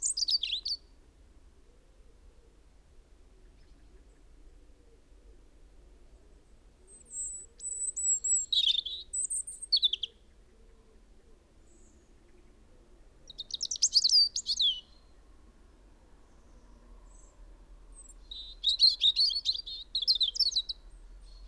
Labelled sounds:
European Robin (Erithacus rubecula)
- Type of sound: song